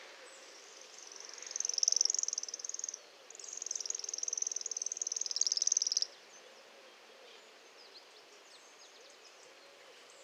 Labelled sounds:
Common Grasshopper Warbler (Locustella naevia)
- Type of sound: "tek" call, alarm call, call, interaction calls, song, subsong
- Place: Gif-sur-Yvette, Essonne, Île-de-France, France
- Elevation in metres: 70
- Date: 2020-07-26 06:00